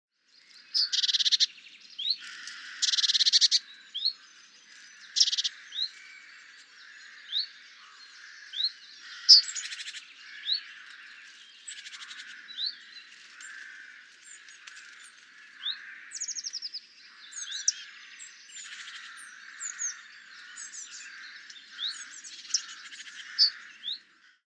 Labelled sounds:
Eurasian Blue Tit (Cyanistes caeruleus)
- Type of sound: call
- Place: Villars-les-Dombes, Ain, Rhône-Alpes, France
- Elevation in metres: 280
- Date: 2011-05-19